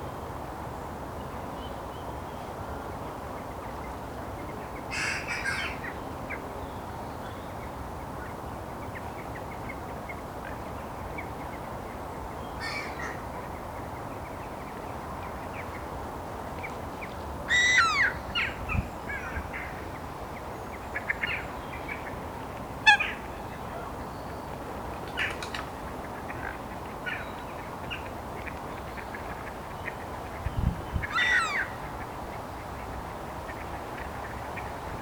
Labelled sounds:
Black-headed Gull (Chroicocephalus ridibundus)
- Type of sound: flight call